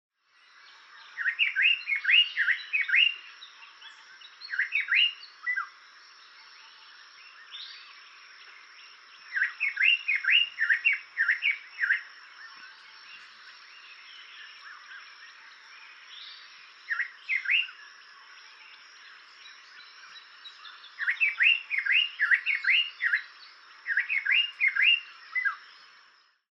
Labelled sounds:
Bush Blackcap (Sylvia nigricapillus)